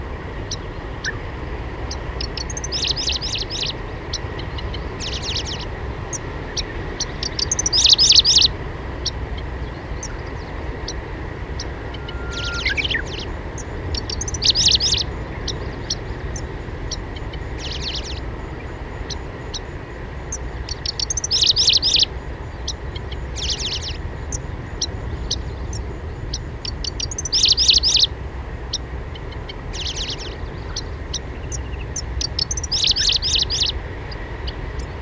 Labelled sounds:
Styan's Grasshopper Warbler (Helopsaltes pleskei)
- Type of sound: song
- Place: Coastal road, Miyakejima, Japan
- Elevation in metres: 40